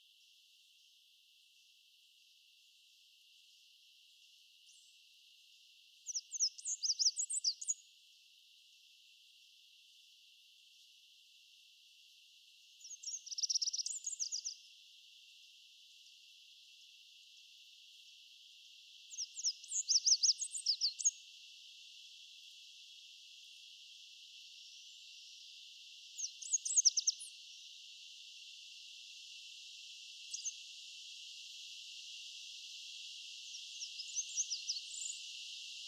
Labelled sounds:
Red Warbler (Cardellina rubra)